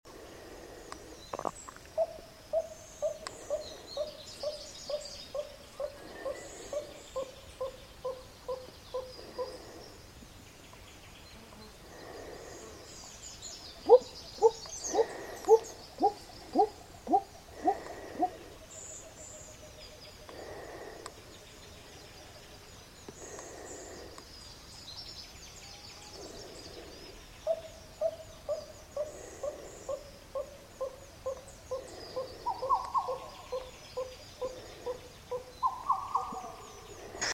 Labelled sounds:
Long-tailed Ground Roller (Uratelornis chimaera)
- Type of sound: call
- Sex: male
- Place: Parc Mosa, Mangily, Ifaty, Toliara II, Toliara, Madagascar
- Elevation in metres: 20
- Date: 2013-11-18 05:30
- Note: Calling from the ground within the thickets, not far from a nest, two calls here with cuckoo bang in the middle! Seems to be a fairly quiet species as I don't usually hear it